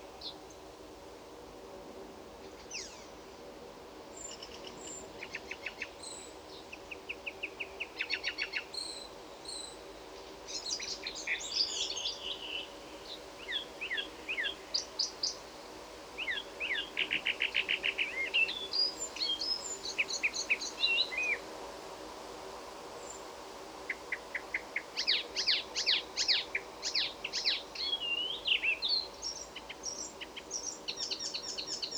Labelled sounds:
Icterine Warbler (Hippolais icterina)
- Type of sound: song